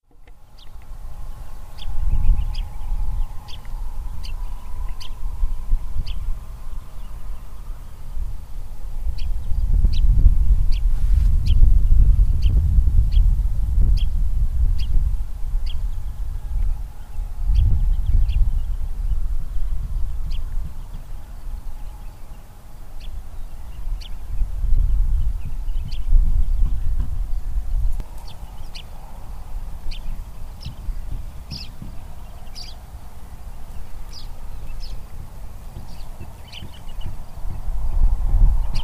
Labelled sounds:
Long-billed Pipit (Anthus similis)
- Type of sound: call
- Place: Diba Al Fujairah, Fujairah, United Arab Emirates
- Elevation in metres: 10
- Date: 2014-10-10 08:30
- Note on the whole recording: One bird on an irrigation tap in field calling regularly; others and Tawny Pipit nearby. Slight increase in volume at 0:31 is when bird takes flight. Tree Pipit calling once near end. Light breeze causing some background noise